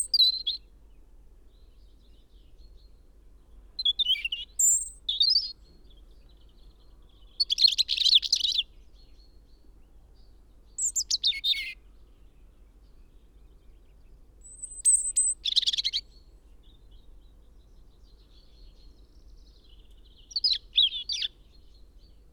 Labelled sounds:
European Robin (Erithacus rubecula)
- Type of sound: song